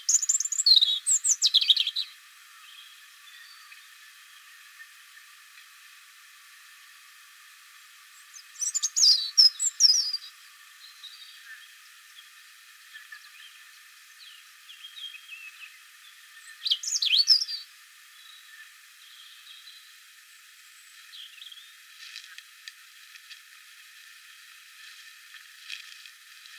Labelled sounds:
European Robin (Erithacus rubecula)
- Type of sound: song